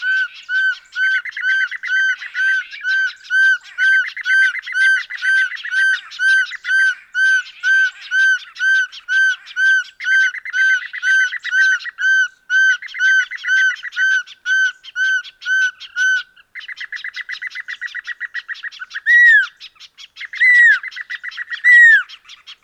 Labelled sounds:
Pearl-spotted Owlet (Glaucidium perlatum)
- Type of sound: song